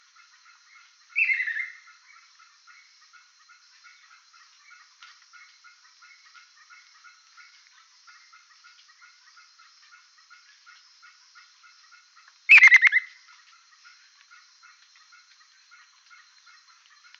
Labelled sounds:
Ivory-billed Woodcreeper (Xiphorhynchus flavigaster)
- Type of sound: call
- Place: Vigía Chico Road, Quintana Roo, Mexico
- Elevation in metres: 10
- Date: 2016-08-16 08:30